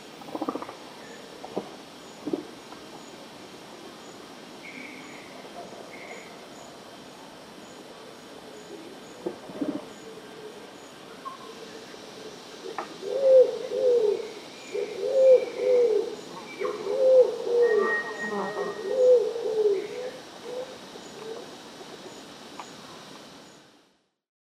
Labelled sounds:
Claret-breasted Fruit Dove (Ptilinopus viridis)
- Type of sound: song